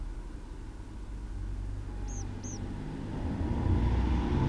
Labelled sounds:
Tree Pipit (Anthus trivialis)
- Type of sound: nocturnal flight call
- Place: Elorrio, Bizkaia., Spain
- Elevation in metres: 240
- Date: 2023-09-14 6:11